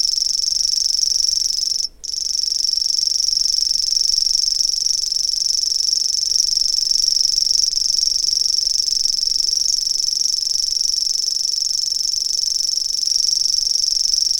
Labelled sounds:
Common Grasshopper Warbler (Locustella naevia)
- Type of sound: song